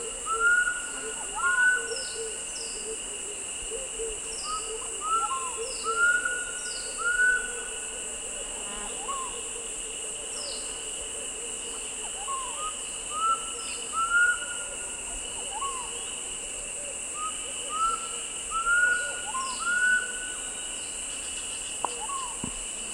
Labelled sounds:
Black Cuckoo (Cuculus clamosus)
- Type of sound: song